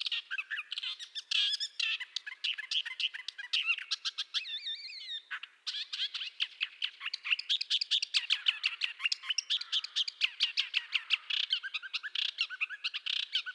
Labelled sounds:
Thick-billed Warbler (Arundinax aedon)
- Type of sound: song